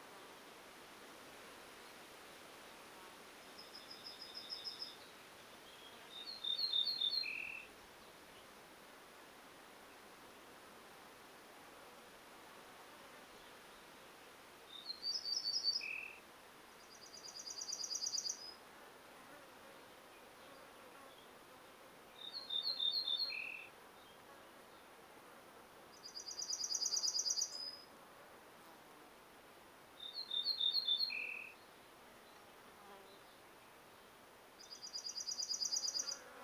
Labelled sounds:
Ortolan Bunting (Emberiza hortulana)
- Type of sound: song